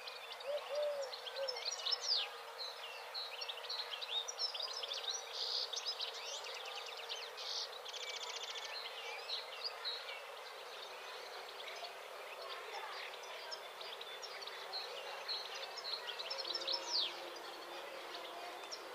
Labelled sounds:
European Goldfinch (Carduelis carduelis)